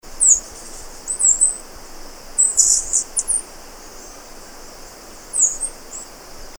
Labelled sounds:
Brassy-breasted Tanager (Tangara desmaresti)
- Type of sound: chamado
- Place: RPPN Águas do Caparaó, Patrimonio da Penha-ES, Espírito Santo, Brazil
- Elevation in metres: 875
- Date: 2016-09-28 08:45